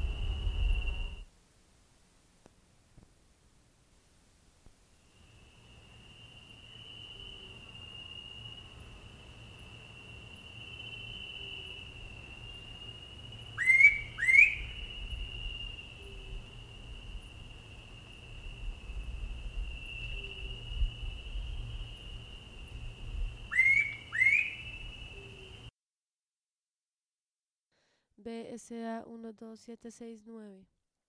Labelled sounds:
Santa Marta Antpitta (Grallaria bangsi)
- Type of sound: song